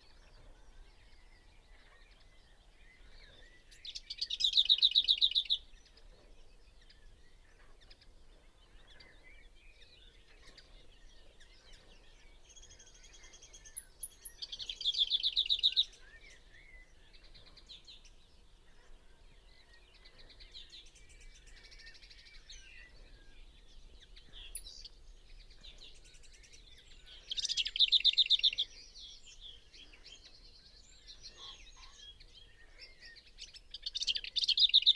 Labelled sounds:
Lesser Whitethroat (Curruca curruca)
- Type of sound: song